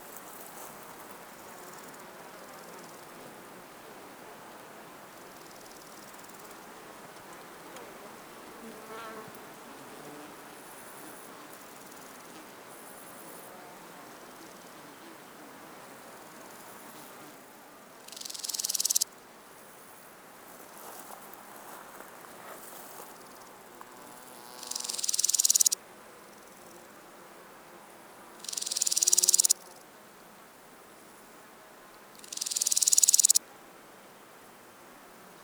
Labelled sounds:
Chorthippus apicalis
- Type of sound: calling song